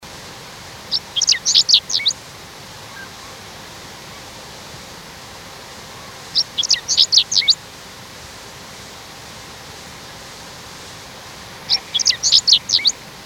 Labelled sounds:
Correndera Pipit (Anthus correndera)
- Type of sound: song
- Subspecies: calcaratus
- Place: Cusco: Laguna Pampamarca (Tungasuca), Peru
- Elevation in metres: 3700
- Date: 1983-12-15